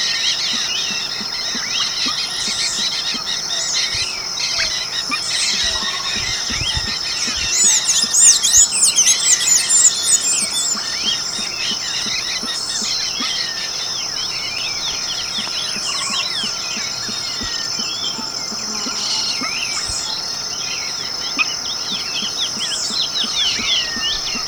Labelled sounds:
Paint-billed Crake (Neocrex erythrops)
- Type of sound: call